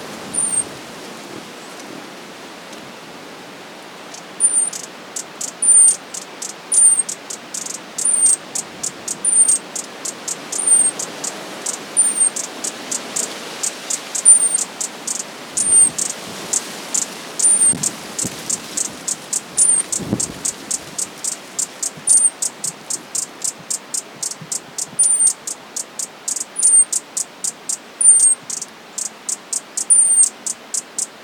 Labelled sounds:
Amazilia Hummingbird (Amazilis amazilia)
- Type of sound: call, flight call
- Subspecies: alticola
- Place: Hoya de Loja, Parque Industrial, Ecuador
- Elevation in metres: 2000
- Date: 2017-09-06 10:00